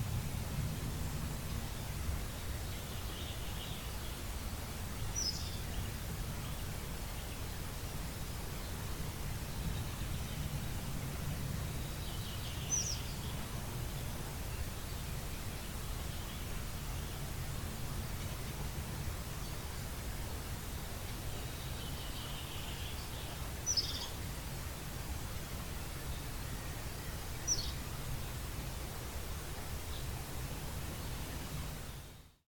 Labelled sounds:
European Crested Tit (Lophophanes cristatus)
- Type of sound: call